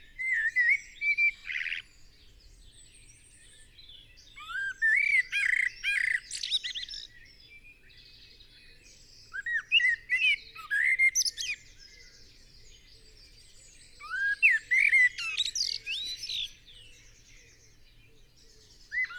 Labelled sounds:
Common Blackbird (Turdus merula)
- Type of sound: song